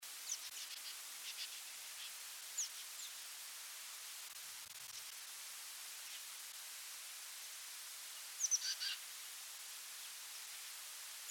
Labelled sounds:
Oak Titmouse (Baeolophus inornatus)
- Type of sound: call
- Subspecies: affabilis
- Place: Mound Springs Valley, San Bernardino Mountains, United States
- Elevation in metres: 1700
- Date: 1995-06-22 10:00